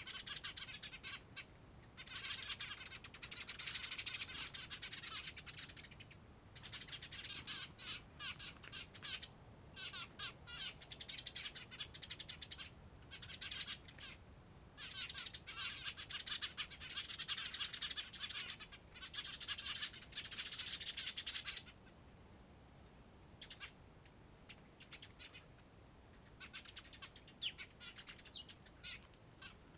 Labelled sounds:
Eurasian Tree Sparrow (Passer montanus)